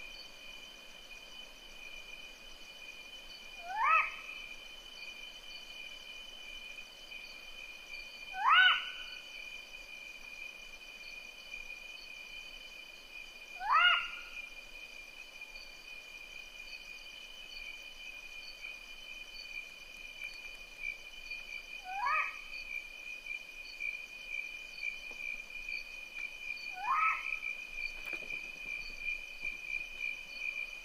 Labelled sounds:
Little Owl (Athene noctua)